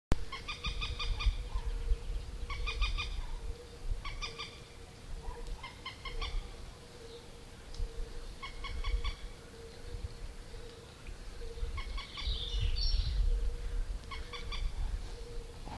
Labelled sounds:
Northern Goshawk (Accipiter gentilis)
- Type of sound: call
- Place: Gmina Niemce (near Rudka Kozłowiecka), lubelski, Lublin Voivodeship, Poland
- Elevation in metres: 180
- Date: 2013-06-06 20:00